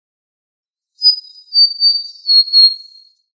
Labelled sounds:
Large-billed Leaf Warbler (Phylloscopus magnirostris)
- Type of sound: song
- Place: Wawushan, Meishan, Sichuan, China
- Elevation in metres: 1200
- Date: 2019-06-07 08:00